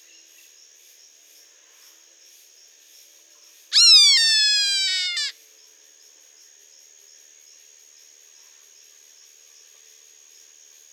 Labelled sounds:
Slender-billed Kite (Helicolestes hamatus)
- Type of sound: call